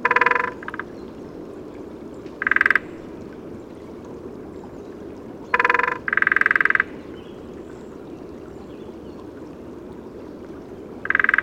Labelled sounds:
Lesser Spotted Woodpecker (Dryobates minor)
- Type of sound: drumming